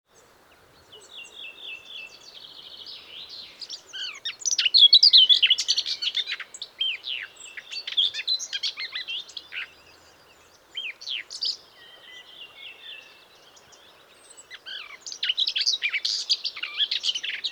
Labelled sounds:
Common Whitethroat (Curruca communis)
- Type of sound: song
- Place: Kråks skjutfält, Karlsborg, Västergötland, Sweden
- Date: 2010-05-13 10:22